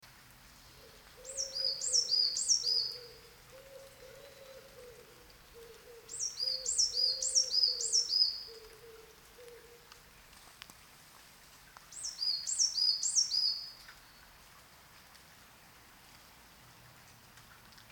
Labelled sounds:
Coal Tit (Periparus ater)
- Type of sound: song
- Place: Saint-Christophe, Savoie, Auvergne-Rhône-Alpes, France
- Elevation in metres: 600
- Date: 2017-04-29 08:30
- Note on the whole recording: Enregistrement dans une gorge humide. La température est froide pour la saison